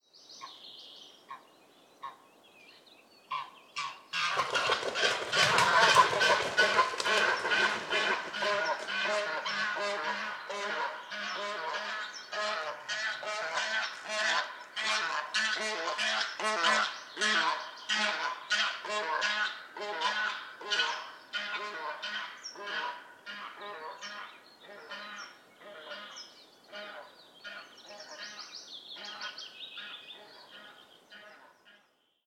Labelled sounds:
Taiga Bean Goose (Anser fabalis)
- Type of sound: flight call
- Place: Väster-Stormyran, Lycksele, Västerbottens, Sweden
- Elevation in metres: 460
- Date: 2020-05-26 06:00
- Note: Flushed unintentionally at presumed breeding site (wet swampy forest with tussocks along a forest-mire edge)